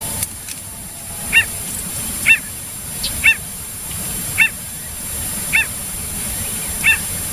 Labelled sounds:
White-backed Stilt (Himantopus melanurus)
- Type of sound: call
- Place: Wetland Batuco, Batuco, Región Metropolitana, Chile
- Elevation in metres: 500
- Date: 2007-04-26 11:05